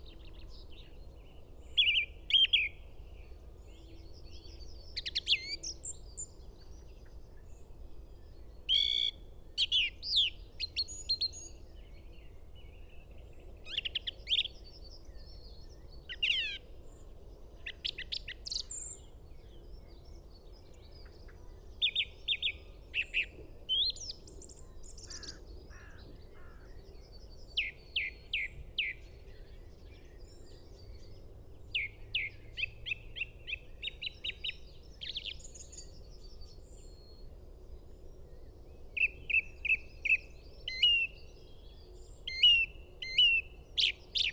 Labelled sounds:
Song Thrush (Turdus philomelos)
- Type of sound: song